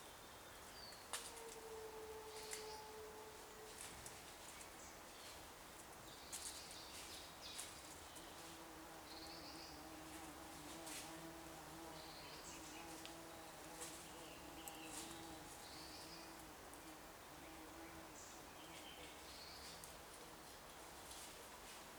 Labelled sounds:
Eurasian Wren (Troglodytes troglodytes)
- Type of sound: song